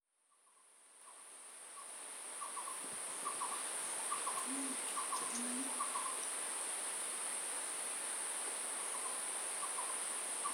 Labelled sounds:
Mountain Imperial Pigeon (Ducula badia)
- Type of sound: song
- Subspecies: griseicapilla
- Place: Bokor National Park, road up to top, Kampot Province, Cambodia
- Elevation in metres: 750
- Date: 2023-02-07 10:30